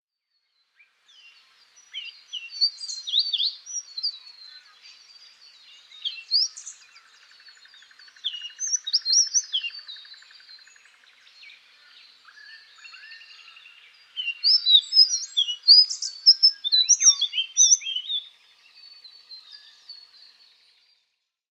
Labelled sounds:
Speckled Warbler (Pyrrholaemus sagittatus)
- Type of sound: song
- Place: Emu Creek Campsite, Benarkin State Forest, Queensland, Australia
- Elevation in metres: 170
- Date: 2018-09-12 08:00